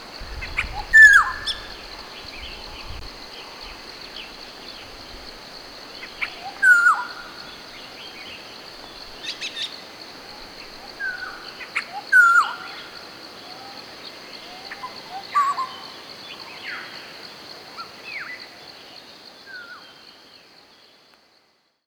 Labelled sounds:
Black-hooded Oriole (Oriolus xanthornus)
- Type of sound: song